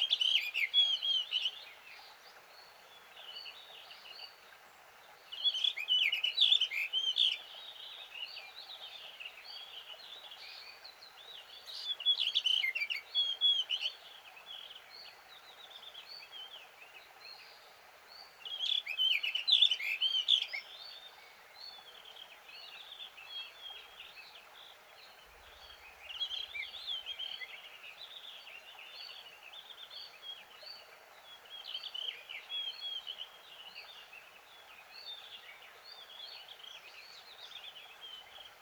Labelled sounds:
Blue Rock Thrush (Monticola solitarius)